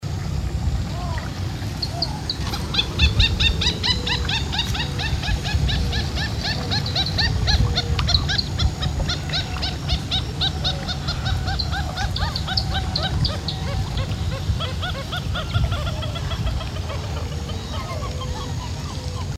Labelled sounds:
Wattled Jacana (Jacana jacana)
- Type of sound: call
- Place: Manabí: La Segua marsh (Chone lakes), Ecuador
- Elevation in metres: 10
- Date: 2021-03-26 08:15